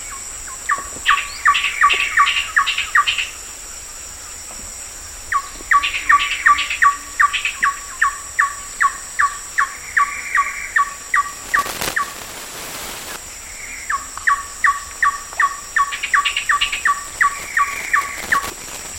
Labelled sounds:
Bold-striped Tit-Babbler (Mixornis bornensis)
- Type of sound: call, song
- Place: Lower Kinabatangan River, Sabah, Borneo, Malaysia
- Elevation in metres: 10
- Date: 2015-04-14 16:30